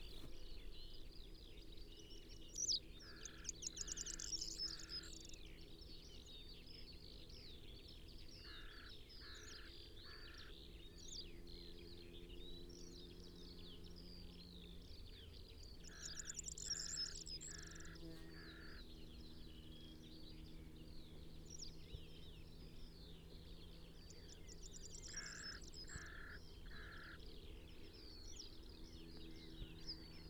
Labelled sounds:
Corn Bunting (Emberiza calandra)
- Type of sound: song
- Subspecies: calandra
- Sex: male
- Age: adult
- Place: Ryedale District (near West Lutton), North Yorkshire, England, United Kingdom
- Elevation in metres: 110
- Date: 2023-06-12 06:34